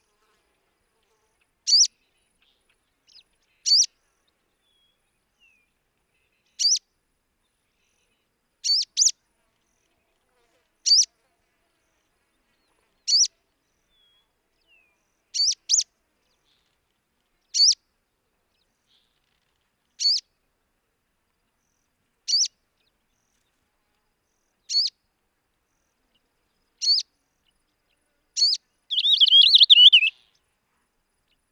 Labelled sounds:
Ashy Cisticola (Cisticola cinereolus)